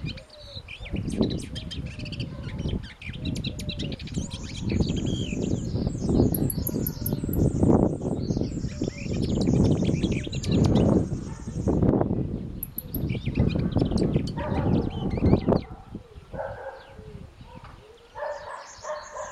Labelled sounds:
Lesser Whitethroat (Curruca curruca)
- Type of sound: song